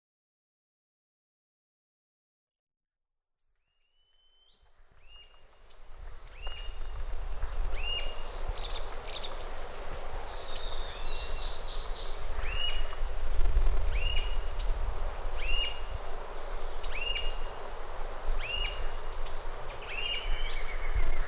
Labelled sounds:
Bluish-fronted Jacamar (Galbula cyanescens)
- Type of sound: song
- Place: Xapuri, Acre, Brazil
- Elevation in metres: 220
- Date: 2013-06-22 10:00